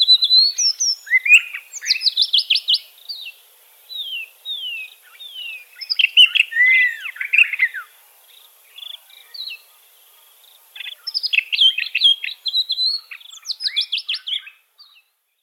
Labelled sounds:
White-throated Robin-Chat (Cossypha humeralis)
- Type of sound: song